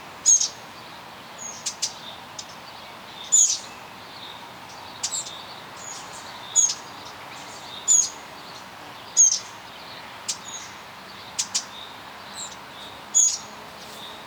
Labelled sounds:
Eurasian Blackcap (Sylvia atricapilla)
- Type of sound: begging call